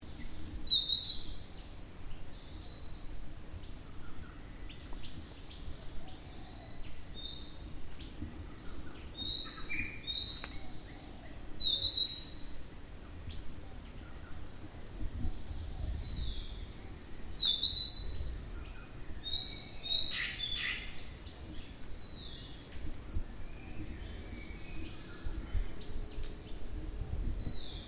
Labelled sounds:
Grey-headed Canary-flycatcher (Culicicapa ceylonensis)
- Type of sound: song
- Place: Protection forest, second point count on forest interior, Laos university demostration forest, Vientiane Prefecture, Laos
- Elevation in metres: 360
- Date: 2018-11-08 07:30
- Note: Probably same male as XC464785 , because the recording distance was less 20 meters